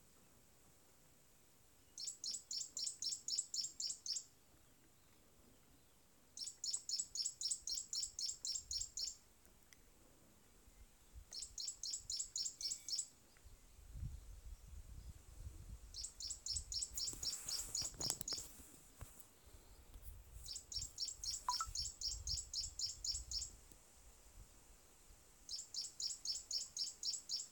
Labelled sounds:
Tawny-flanked Prinia (Prinia subflava)
- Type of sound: call